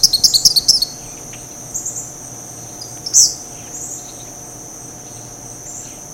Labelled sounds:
Eastern Kingbird (Tyrannus tyrannus)
- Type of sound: call
- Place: Mouth of the Tchefuncte River, St. Tammany Parish, Louisiana, United States
- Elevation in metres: 0
- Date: 2016-08-07 06:30